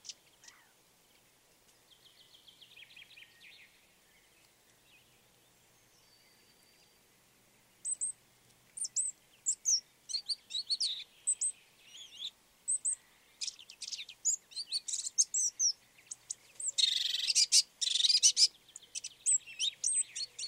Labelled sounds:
Red-backed Shrike (Lanius collurio)